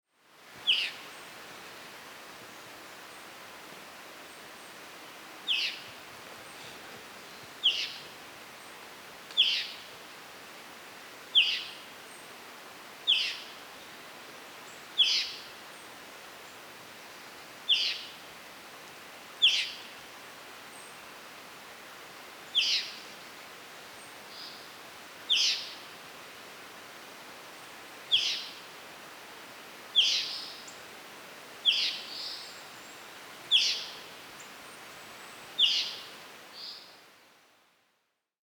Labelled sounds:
Common Chaffinch (Fringilla coelebs)
- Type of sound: call
- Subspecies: transcaspia
- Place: Makarud, Mazandaran Province, Iran
- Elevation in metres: 1400
- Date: 2022-04-18 13:10